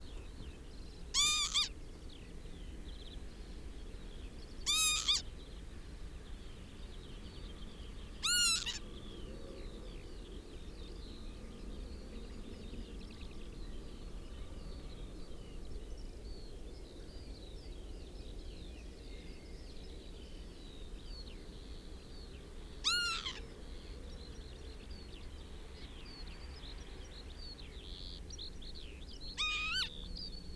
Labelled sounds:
Northern Lapwing (Vanellus vanellus)
- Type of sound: call, flight call
- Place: Ryedale District (near West Heslerton), North Yorkshire, England, United Kingdom
- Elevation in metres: 150
- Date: 2016-06-24 07:05